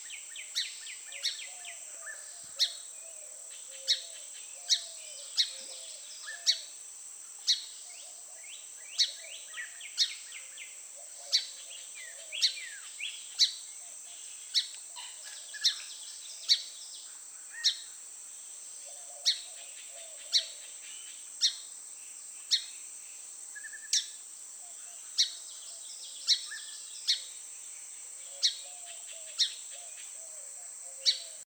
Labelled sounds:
Song Sparrow (Melospiza melodia)